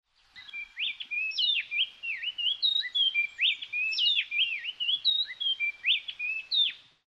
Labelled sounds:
Grey-breasted Wood Wren (Henicorhina leucophrys)
- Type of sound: song
- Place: Bogota, Quebrada la Vieja, Colombia
- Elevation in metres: 2900
- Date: 2002-12-12 06:00